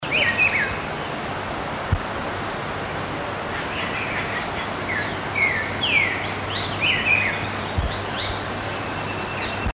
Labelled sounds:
Ash-browed Spinetail (Cranioleuca curtata)
- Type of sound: Song
- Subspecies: curtata
- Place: Laguna de Pedro Palo, Tena, Cundinamarca, Colombia
- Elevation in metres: 2100
- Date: 2000-04-15 07:57